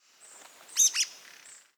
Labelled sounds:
Black-throated Thrush (Turdus atrogularis)
- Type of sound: call
- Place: Naharkhoran trail, Gorgan, Golestan Province, Iran
- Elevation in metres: 950
- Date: 2019-11-22 12:55